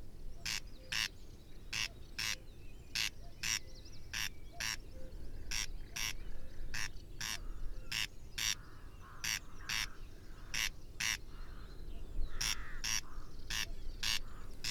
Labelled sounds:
Corn Crake (Crex crex)
- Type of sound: song